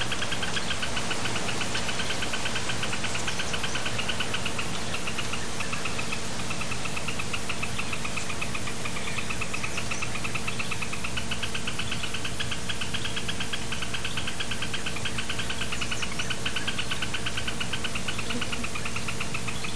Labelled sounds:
Great Xenops (Megaxenops parnaguae)
- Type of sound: song